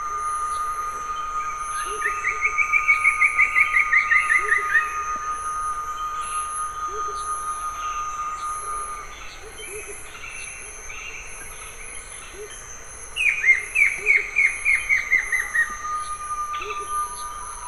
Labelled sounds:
Buff-throated Woodcreeper (Xiphorhynchus guttatus)
- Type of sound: song
- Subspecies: polystictus
- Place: Lower Rio Caura area, Bolivar 50 -, Venezuela
- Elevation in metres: 100
- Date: 1997-03-26 05:30